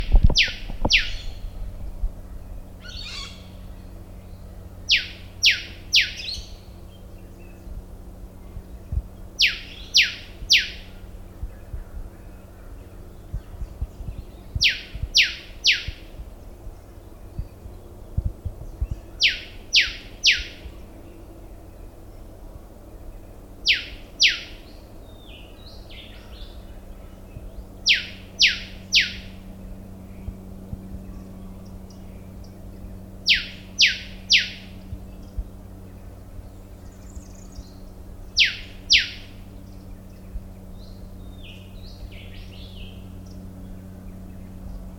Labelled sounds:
Eastern Yellow Robin (Eopsaltria australis)
- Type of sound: call
- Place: Carindale, Brisbane City, Queensland, Australia
- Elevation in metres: 30
- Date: 2023-09-16 07:00